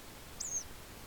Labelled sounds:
Red-throated Pipit (Anthus cervinus)
- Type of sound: flight call
- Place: Frederikshavn Municipality, North Denmark Region, Denmark
- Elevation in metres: 5
- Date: 2021-05-22 10:50
- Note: Noise reduction, migrating bird, coast